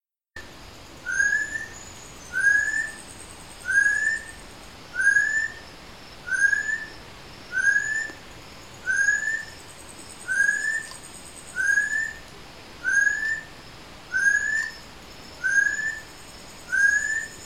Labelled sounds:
Rufous-collared Kingfisher (Actenoides concretus)
- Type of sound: call
- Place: Sri Phang Nga National Park, Khura Buri, Chang Wat Phang-nga, Thailand
- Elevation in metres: 70
- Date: 2021-03-20 11:30